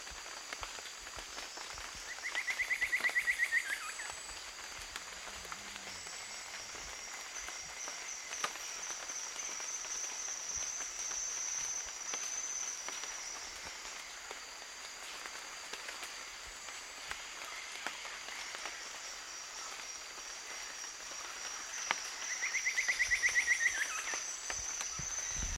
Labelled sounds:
Amazonian Barred Woodcreeper (Dendrocolaptes certhia)
- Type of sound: call